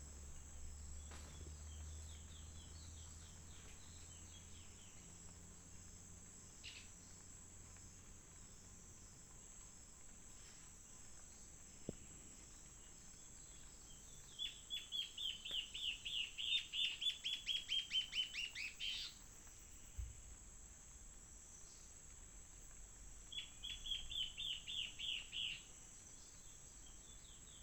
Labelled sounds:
Peruvian Warbling Antbird (Hypocnemis peruviana)
- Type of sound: song